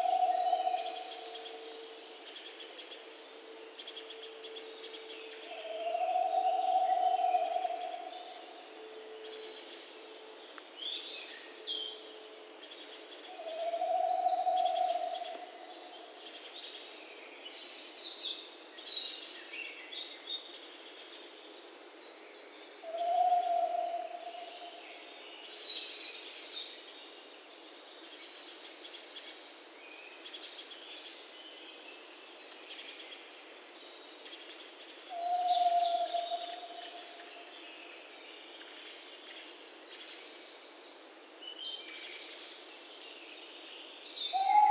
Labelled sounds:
Tawny Owl (Strix aluco)